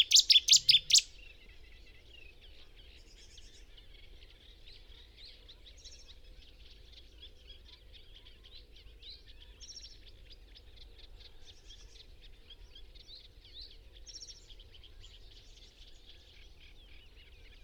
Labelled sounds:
Cetti's Warbler (Cettia cetti)
- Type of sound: song